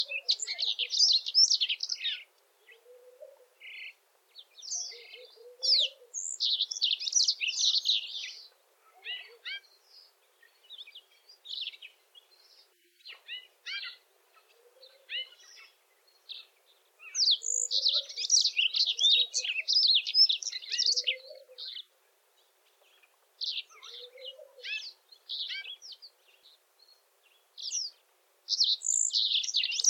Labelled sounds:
Black-throated Canary (Crithagra atrogularis)
- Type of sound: song
- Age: adult
- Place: City of Matlosana, Southern DC, North West, South Africa
- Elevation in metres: 1400
- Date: 2020-08-29 08:30
- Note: Flock calling from hedgerow next to gravel road